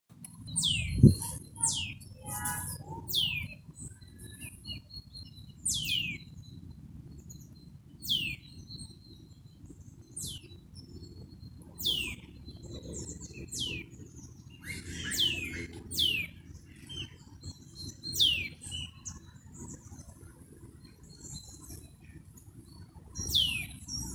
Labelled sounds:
Eurasian Nuthatch (Sitta europaea)
- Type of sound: call
- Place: Hilversum, Hilversum, Noord-Holland, Netherlands
- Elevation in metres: 10
- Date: 2020-09-27 15:03